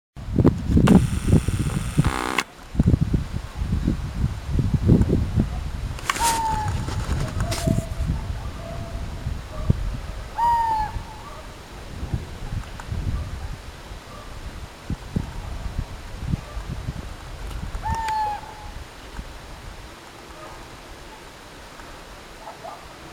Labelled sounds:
Little Owl (Athene noctua)
- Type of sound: song
- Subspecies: indigena
- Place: Toky, Pidvolochys'kyi district, Ternopil's'ka oblast, Ukraine
- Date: 2018-02-01 21:37